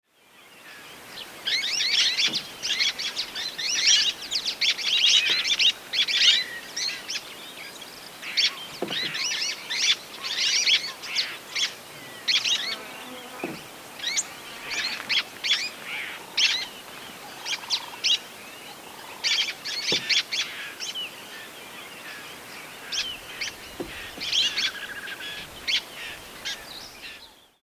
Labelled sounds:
Black-capped Social Weaver (Pseudonigrita cabanisi)
- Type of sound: call
- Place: Tsavo West National Park, Kenya
- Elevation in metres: 650
- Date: 2017-04-03 09:30